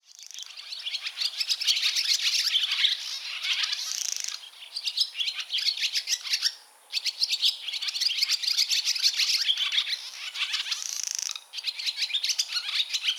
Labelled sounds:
Barn Swallow (Hirundo rustica)
- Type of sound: song
- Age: adult
- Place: Gmina Narewka (near Siemianówka), Powiat hajnowski, Podlaskie, Poland
- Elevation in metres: 150
- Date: 2021-07-18 20:10
- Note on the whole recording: 3 adults sitting on a wire. Small farming settlement at the edge of Białowieża forest, ME 66, Tascam Dr-100 MK III